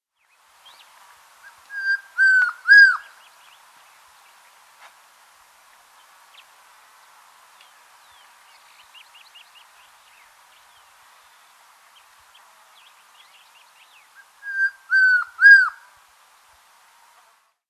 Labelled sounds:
Chestnut-crowned Antpitta (Grallaria ruficapilla)
- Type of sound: song
- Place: Celendin, Cajamarca, Peru
- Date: 2008-01-08 11:30
- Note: ID certainty 100%. (Archiv. tape 527 side A track 167 seq. A)